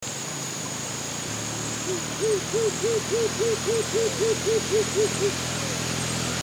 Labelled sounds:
Wallace's Fruit Dove (Ptilinopus wallacii)
- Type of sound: song
- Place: Tanimbar Islands: Site 3 Yamdena, Maluku, Indonesia
- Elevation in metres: 60
- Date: 2012-08-21 17:40